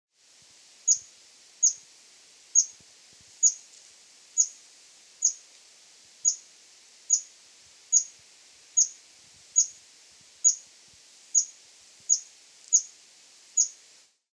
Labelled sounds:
White-browed Spinetail (Hellmayrea gularis)
- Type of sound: call, chip call
- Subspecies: gularis
- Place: Ecuador Termas de Papallacta, Napo, Ecuador
- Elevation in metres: 3500
- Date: 2008-02-11 15:30